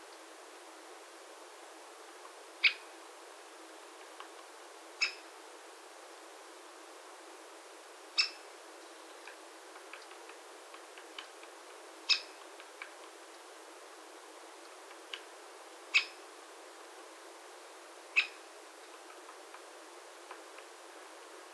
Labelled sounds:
Great Spotted Woodpecker (Dendrocopos major)